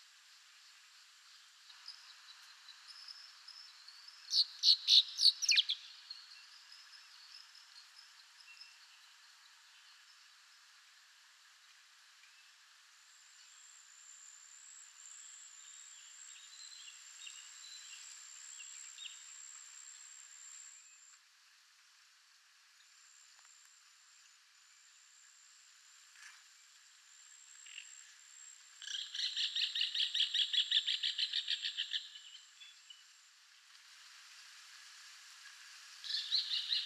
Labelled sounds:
Brown-chested Martin (Progne tapera)